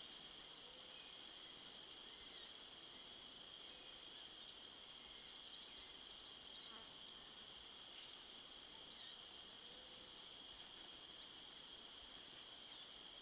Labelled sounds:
Green-throated Mango (Anthracothorax viridigula)